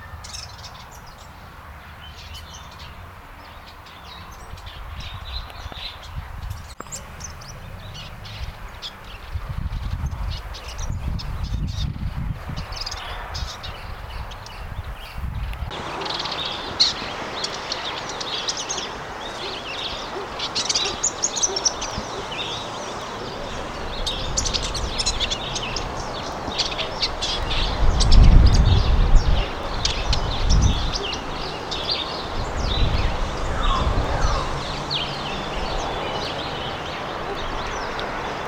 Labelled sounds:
Dusky Sunbird (Cinnyris fuscus)
- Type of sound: call